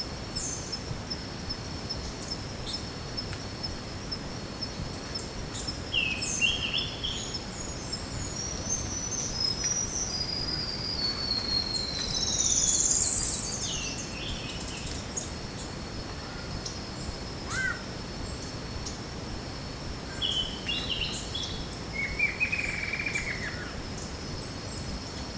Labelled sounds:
Rufous-margined Antwren (Herpsilochmus rufimarginatus)
- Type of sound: song